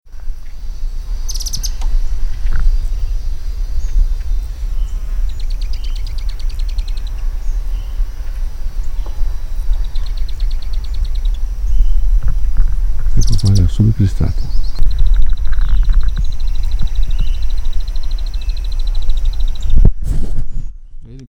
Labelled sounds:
White-crested Tyrannulet (Serpophaga subcristata)
- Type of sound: call
- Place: Serra do Mar State Park. Cunha, Brazil
- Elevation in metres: 1100
- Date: 2009-04-04 10:00